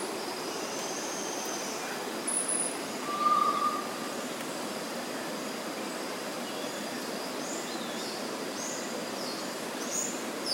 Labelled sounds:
Grey Tinamou (Tinamus tao)
- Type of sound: song